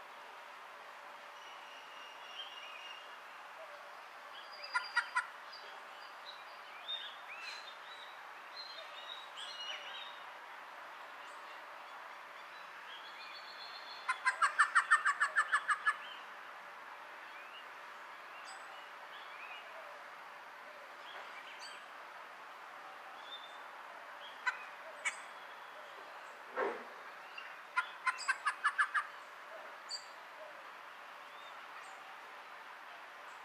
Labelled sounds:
Clay-colored Thrush (Turdus grayi)
- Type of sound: call